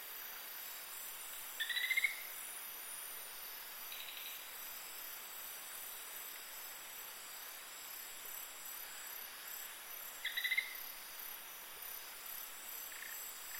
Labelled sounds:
White-eyed Tody-Tyrant (Hemitriccus zosterops)
- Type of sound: call
- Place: Alto Japurá, margem direita., Brazil
- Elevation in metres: 90
- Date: 2014-08-31 11:30
- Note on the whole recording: High Japurá, right bank. 65 km from Vila Bittencourt at the border